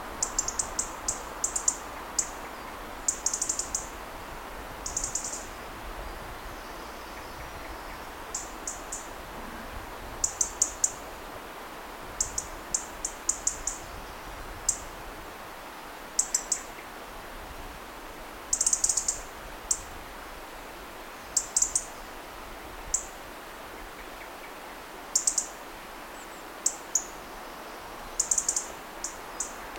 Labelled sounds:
European Robin (Erithacus rubecula)
- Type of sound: call
- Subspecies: rubecula
- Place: Restonica area, Corte, Haute-Corse, Corse, France
- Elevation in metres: 750
- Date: 2016-07-29 07:00
- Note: I am told that this sounds like ssp rubecula (although there is some confusion among references about which ssp inhabits this island